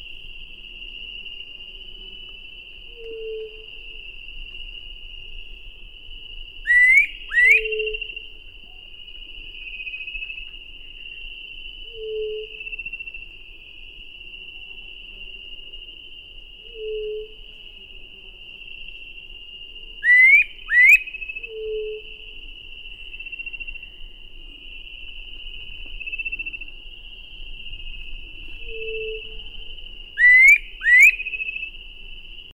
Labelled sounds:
Santa Marta Antpitta (Grallaria bangsi)
- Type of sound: song